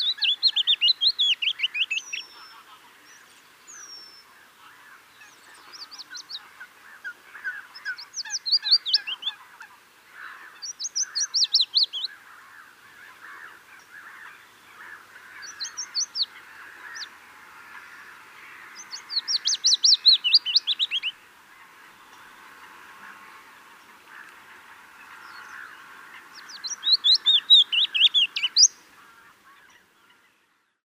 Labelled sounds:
Willow Warbler (Phylloscopus trochilus)
- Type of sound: song